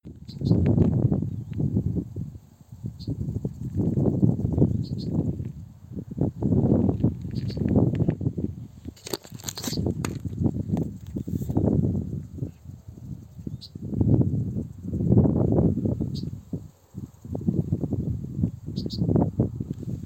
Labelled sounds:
Corn Bunting (Emberiza calandra)
- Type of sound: alarm call
- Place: Cuenca Alta del Manzanares (near Colmenar Viejo), Madrid, Comunidad de Madrid, Spain
- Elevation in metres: 1000
- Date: 2020-06-05 20:10